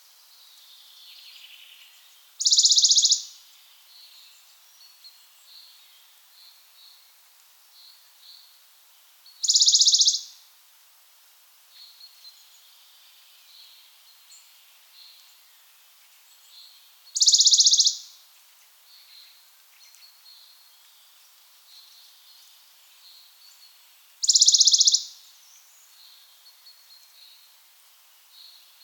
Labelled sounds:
Western Bonelli's Warbler (Phylloscopus bonelli)
- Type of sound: song
- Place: Quinçay, Vienne, Nouvelle-Aquitaine, France
- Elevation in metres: 140
- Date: 2020-04-24 10:21